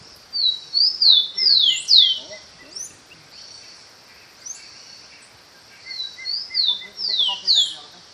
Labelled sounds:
Rufous-collared Sparrow (Zonotrichia capensis)
- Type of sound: song
- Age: adult
- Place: Itatiaia National Park, Rio de Janeiro, Brazil
- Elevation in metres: 1700
- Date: 2021-09-25 10:05